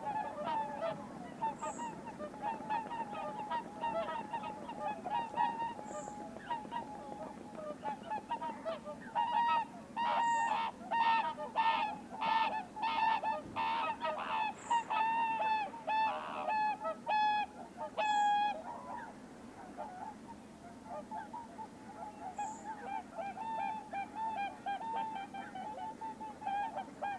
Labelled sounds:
Whooper Swan (Cygnus cygnus)